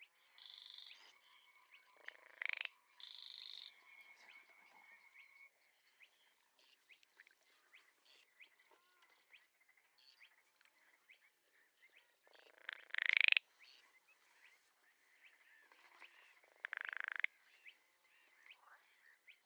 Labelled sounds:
Baillon's Crake (Zapornia pusilla)
- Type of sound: song